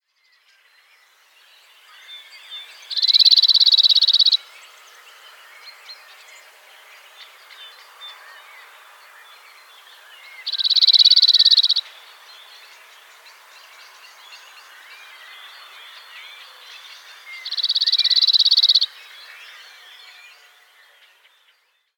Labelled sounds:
Cirl Bunting (Emberiza cirlus)
- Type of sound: song
- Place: Avesa, Verona, Veneto, Italy
- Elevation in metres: 100
- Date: 2019-04-07 07:00